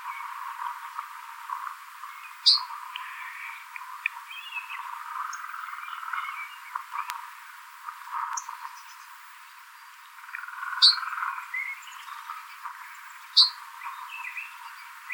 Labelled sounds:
Yellowhammer (Emberiza citrinella)